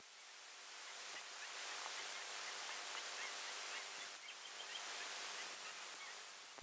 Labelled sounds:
Black-winged Stilt (Himantopus himantopus)
- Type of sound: nocturnal flight call
- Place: Solsonès (near Solsona), Lleida, Catalunya, Spain
- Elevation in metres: 700
- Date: 2021-05-07 23:30
- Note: Recorded using Sennheiser me 66 set up for NOCMIG night recording. Suburban habitat with groves and some fields